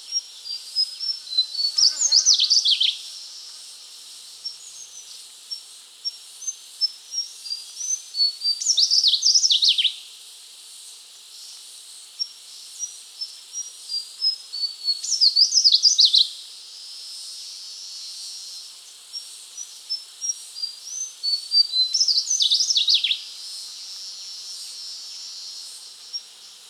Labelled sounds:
Slaty-bellied Tesia (Tesia olivea)
- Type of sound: song